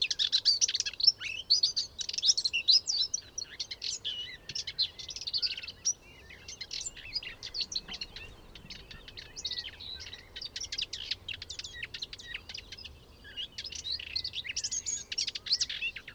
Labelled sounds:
Eastern Subalpine Warbler (Curruca cantillans)
- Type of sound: song